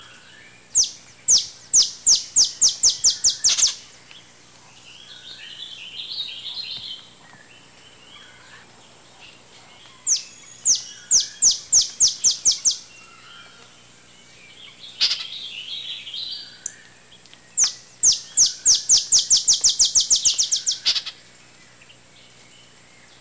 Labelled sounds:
Olive Sparrow (Arremonops rufivirgatus)
- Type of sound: song
- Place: El Naranjo area, San Luis Potosí 200 -, Mexico
- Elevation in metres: 1100
- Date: 2000-06-06 10:00